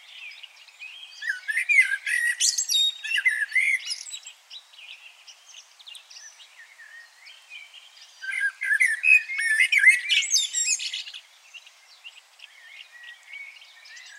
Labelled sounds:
Common Blackbird (Turdus merula)
- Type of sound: song